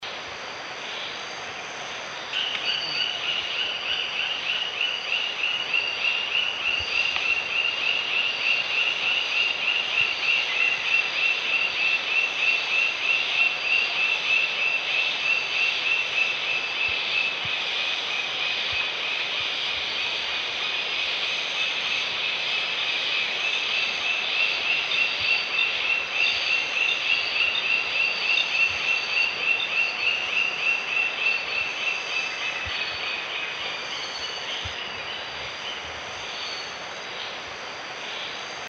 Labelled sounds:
Plain-winged Woodcreeper (Dendrocincla turdina)
- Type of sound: song
- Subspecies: taunayi
- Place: Fazenda Pedra Branca, Estação Ecológica de Murici, Murici, Alagoas, Brazil
- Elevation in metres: 420
- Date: 2018-02-27 6:30
- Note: DCB 744-10